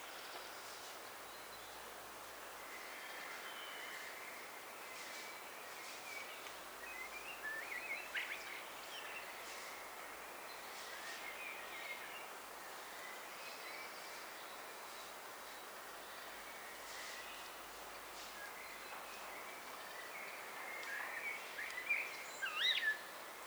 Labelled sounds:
Common Blackbird (Turdus merula)
- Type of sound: song